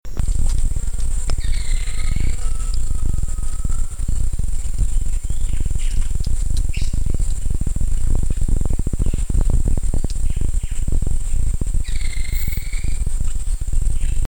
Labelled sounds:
Johannes's Tody-Tyrant (Hemitriccus iohannis)
- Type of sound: song
- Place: Tahuayo Lodge, Loreto, Peru
- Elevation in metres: 200
- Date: 2005-07-16 10:30